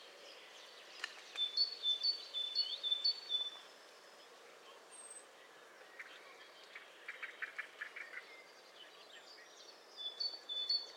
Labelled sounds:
Great Tit (Parus major)
- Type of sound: song
- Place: Brunehaut, Hainaut, Wallonie, Belgium
- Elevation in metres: 20
- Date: 2021-04-23 09:01
- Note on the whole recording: Two types of songs by the same bird